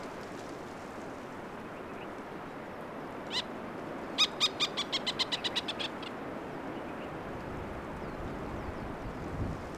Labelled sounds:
Arabian Woodpecker (Dendrocoptes dorae)
- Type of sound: call
- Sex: male
- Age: adult
- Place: Tanomah, Tanomah, Aseer Province, Saudi Arabia
- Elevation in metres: 2400
- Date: 2023-10-08 07:30